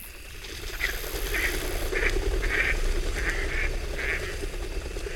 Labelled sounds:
Mallard (Anas platyrhynchos)
- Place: Les Nouillers, Charente-Maritime, Nouvelle-Aquitaine, France
- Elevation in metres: 20
- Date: 2020-08-18 21:30
- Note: gagnent leur zone de nourrissage